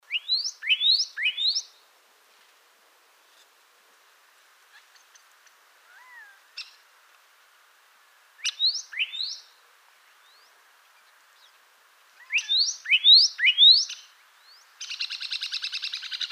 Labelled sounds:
Pyrrhuloxia (Cardinalis sinuatus)
- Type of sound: call, song
- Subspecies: sinuatus
- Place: Rodeo, Hidalgo County, New Mexico, United States
- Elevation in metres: 1200
- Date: 2015-04-25 07:06
- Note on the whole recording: counter-singing from exposed perch on a mesquite, the other bird quite audible in the background